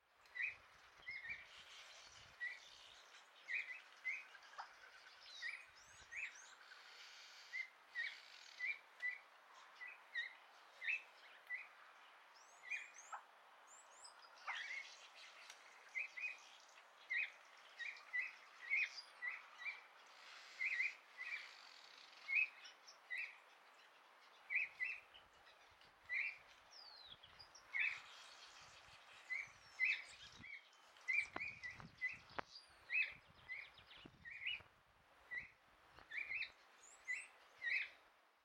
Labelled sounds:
Neumann's Starling (Onychognathus neumanni)
- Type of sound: call
- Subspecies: neumanni
- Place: Parc national de Bamako, Mali
- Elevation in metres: 360
- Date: 2015-04-11 10:15
- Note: Constant contact calls by a small group feeding in trees, same group as XC235253. Background weavers are most likely Black-headed Weavers. Part of the same recording as XC235252 (Bearded Barbet). Wind noise parially filtered out